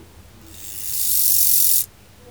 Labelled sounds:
Messina's Grasshopper (Chorthippus messinai)
- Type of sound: calling song
- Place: Sicily, Ficuzza, 2017-08-04 loc1, Italy
- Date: 2017-08-13